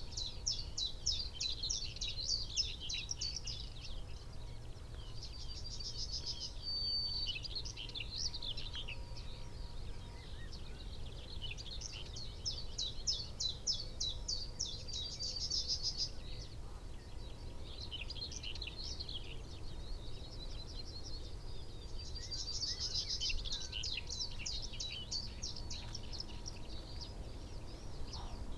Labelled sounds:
Common Chiffchaff (Phylloscopus collybita)